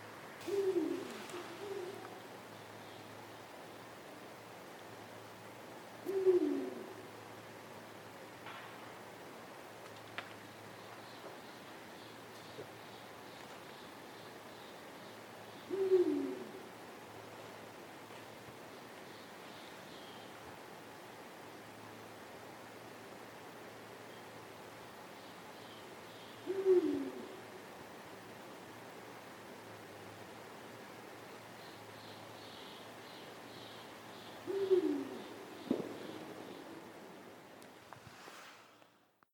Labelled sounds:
Eurasian Eagle-Owl (Bubo bubo)
- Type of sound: song